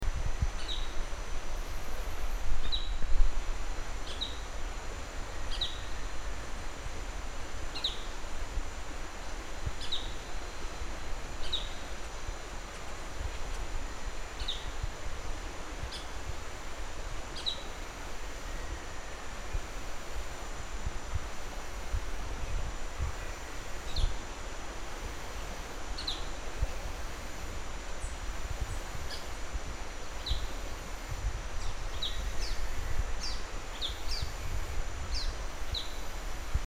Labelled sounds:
Streaked Flycatcher (Myiodynastes maculatus)
- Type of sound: call?
- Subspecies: difficilis
- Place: El canon del Rio Claro, Antioquia, Colombia
- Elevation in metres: 600
- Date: 2008-02-04 10:00
- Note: For the collection!